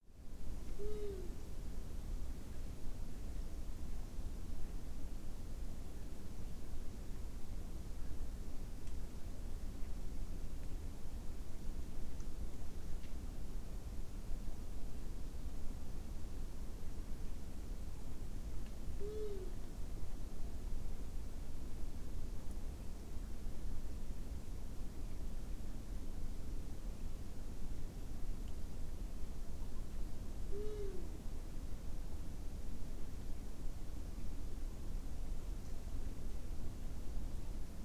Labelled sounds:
Long-eared Owl (Asio otus)
- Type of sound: call, song, wing clapping
- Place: Salvezines, Aude, Occitanie, France
- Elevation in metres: 1100
- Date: 2021-02-20 20:35